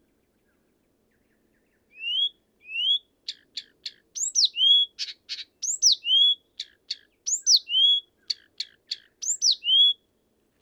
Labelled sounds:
Blyth's Reed Warbler (Acrocephalus dumetorum)
- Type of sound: song